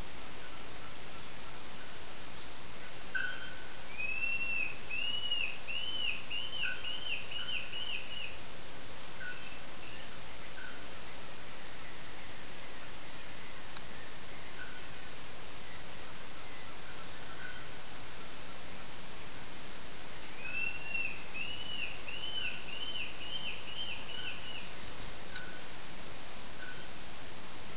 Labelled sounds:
Tufted Antshrike (Mackenziaena severa)
- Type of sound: song